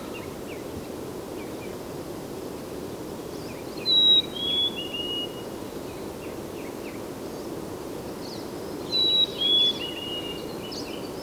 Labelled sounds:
Mountain Chickadee (Poecile gambeli)
- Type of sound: song